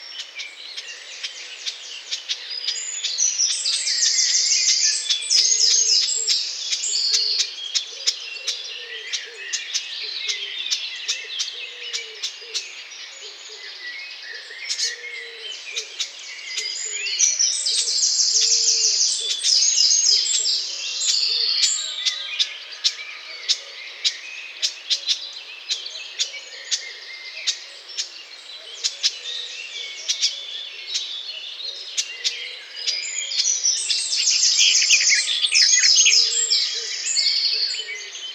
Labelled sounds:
Garden Warbler (Sylvia borin)
- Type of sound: call, song
- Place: Dampierre-en-Yvelines, Yvelines, Île-de-France, France
- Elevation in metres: 100
- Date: 2020-05-14 05:30